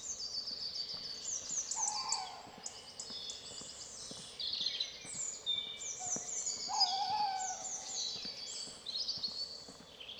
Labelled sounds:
Tawny Owl (Strix aluco)
- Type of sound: song